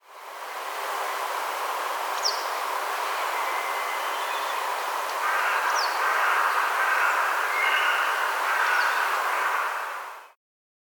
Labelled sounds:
Western Yellow Wagtail (Motacilla flava)
- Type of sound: flight call
- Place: Stockholm, Stockholm Municipality, Stockholms län, Sweden
- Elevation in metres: 40
- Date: 2020-05-06 04:30
- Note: Migrating bird over Stockholm City